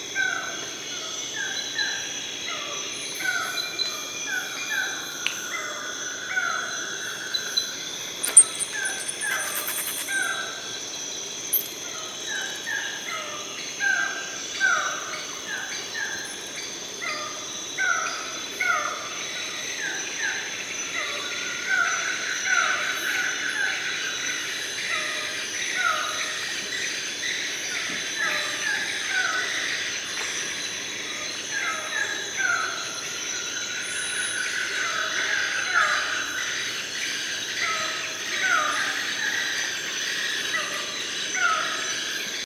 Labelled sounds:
Lined Forest Falcon (Micrastur gilvicollis)
- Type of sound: song